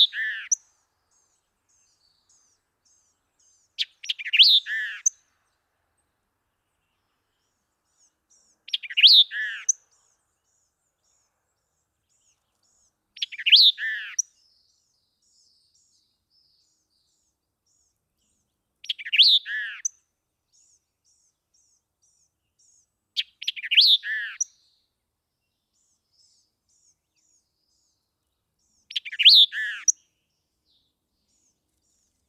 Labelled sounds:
Thick-billed Vireo (Vireo crassirostris)
- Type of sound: song